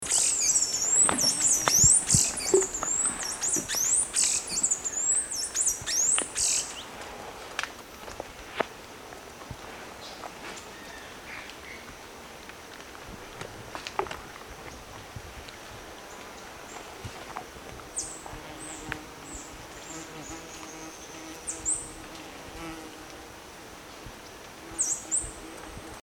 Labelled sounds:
Yellow-shouldered Grosbeak (Parkerthraustes humeralis)
- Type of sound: call, song
- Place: Rio Chandless - Parque Estadual Chandless, Manoel Urbano - Acre, Brazil
- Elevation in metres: 180
- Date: 2019-05-07 07:00